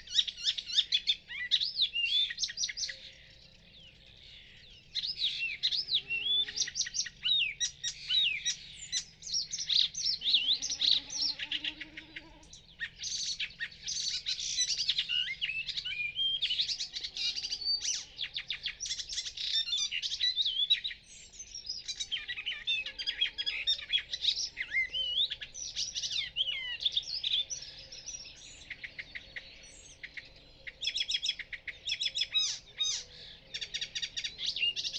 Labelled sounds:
Icterine Warbler (Hippolais icterina)
- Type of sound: song